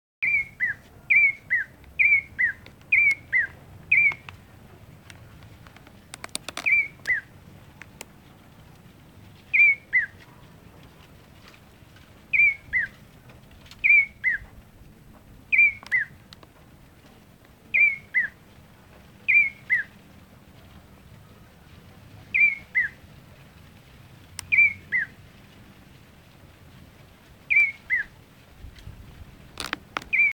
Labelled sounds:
Long-billed Wren (Cantorchilus longirostris)
- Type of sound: song
- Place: Brazil riacho do olho dágua mago-Pão de Açúcar-Alagoas-Brasil, Brazil
- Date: 2012-03-10